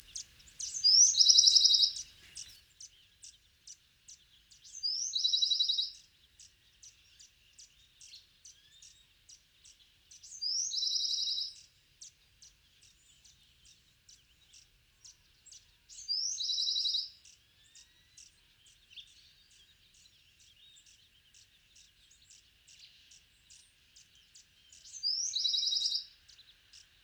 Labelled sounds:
Bewick's Wren (Thryomanes bewickii)
- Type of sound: song
- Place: Mexico City, Federal District, laguna de San Gregorio Atpulco, Mexico
- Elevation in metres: 2200
- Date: 2022-01-17 08:30